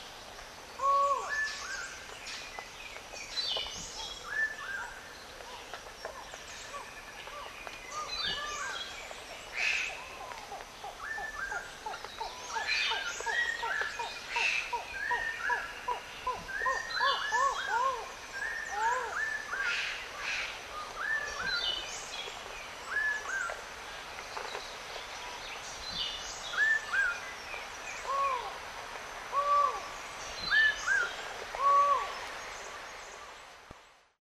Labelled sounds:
Collared Forest Falcon (Micrastur semitorquatus)
- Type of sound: call